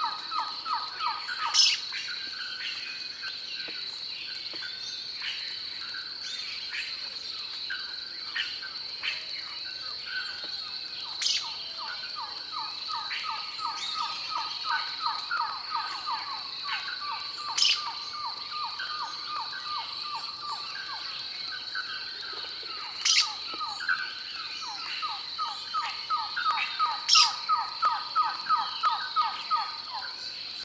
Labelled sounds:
Black-capped Foliage-gleaner (Philydor atricapillus)
- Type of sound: call